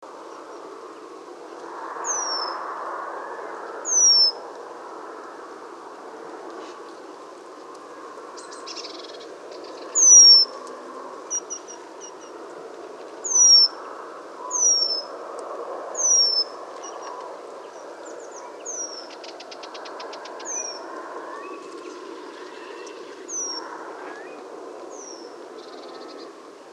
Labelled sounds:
Eurasian Penduline Tit (Remiz pendulinus)
- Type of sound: call
- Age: adult
- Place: Arles, Bouches-du-Rhône, Provence-Alpes-Côte d'Azur, France
- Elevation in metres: 0
- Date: 2020-01-03 11:00